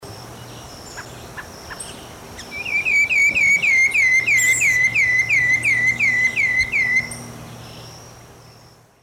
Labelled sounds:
Rufous-bellied Thrush (Turdus rufiventris)
- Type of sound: call
- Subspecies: rufiventris
- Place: Ubatuba, SP. Corcovado, Brazil
- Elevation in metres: 40
- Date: 1996-11-15 08:30